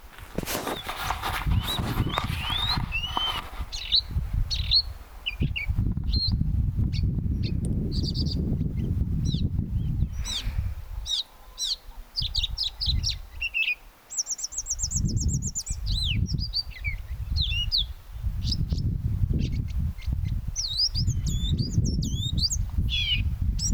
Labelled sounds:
Kalahari Scrub Robin (Cercotrichas paena)